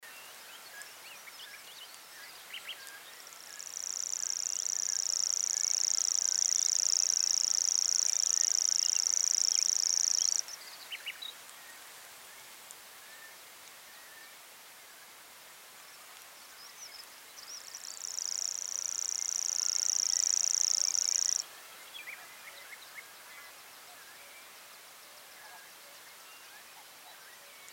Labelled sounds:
Common Grasshopper Warbler (Locustella naevia)
- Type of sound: song
- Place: Castricum, Castricum, Noord-Holland, Netherlands
- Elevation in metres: 0
- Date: 2013-06-16 20:08